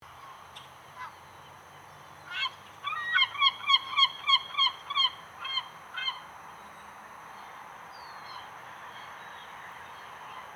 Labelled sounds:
American Herring Gull (Larus smithsonianus)
- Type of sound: call
- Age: adult
- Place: Delmarva Peninsula (near Ocean City), Worcester County, Maryland, United States
- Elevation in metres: 0
- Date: 2021-08-03 07:00
- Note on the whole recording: About 20m away on top of a building with many other Herring Gulls of various ages